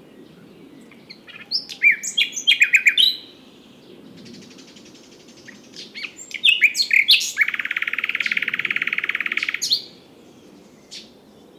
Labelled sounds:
Common Nightingale (Luscinia megarhynchos)
- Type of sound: song